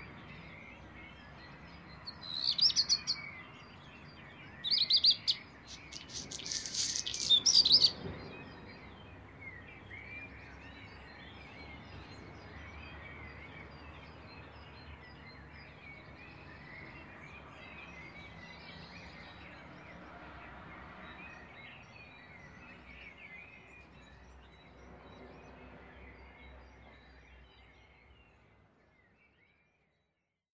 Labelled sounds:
Black Redstart (Phoenicurus ochruros)
- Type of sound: song